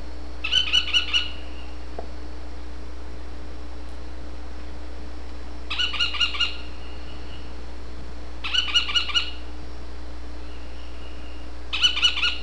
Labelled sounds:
White-eyed Foliage-gleaner (Automolus leucophthalmus)
- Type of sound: alarm call